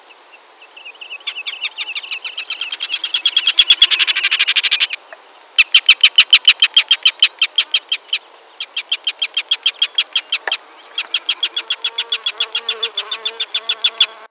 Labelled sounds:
Spotted Redshank (Tringa erythropus)
- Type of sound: alarm call, call, song
- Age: adult
- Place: Kautokeino kommune, Finnmark, Norway
- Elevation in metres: 320
- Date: 2021-07-03 04:30